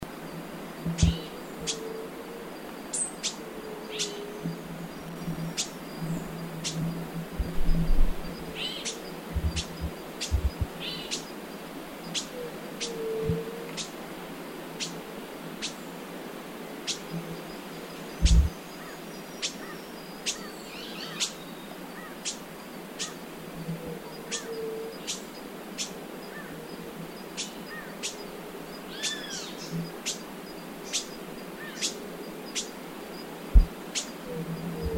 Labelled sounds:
Grey-throated Warbling Finch (Microspingus cabanisi)
- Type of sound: call
- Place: Ijuí, Rio Grande do Sul, Brazil
- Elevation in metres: 320
- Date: 2011-03-29 08:00